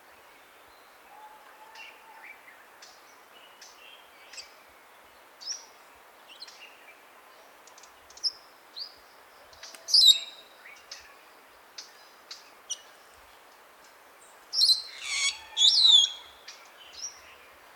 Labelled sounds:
Yellow-fronted Parrot (Poicephalus flavifrons)
- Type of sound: call